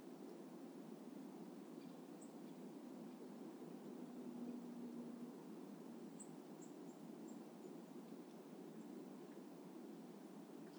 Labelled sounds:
Marsh Tit (Poecile palustris)
- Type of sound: call